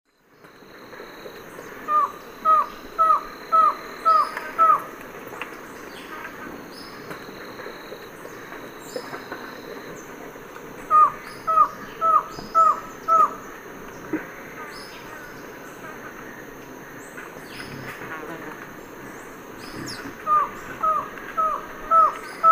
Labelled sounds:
White-shouldered Antshrike (Thamnophilus aethiops)
- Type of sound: song
- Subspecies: aethiops
- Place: Napo: Río Hollín 17 road km NE Archidona, Ecuador
- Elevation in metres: 750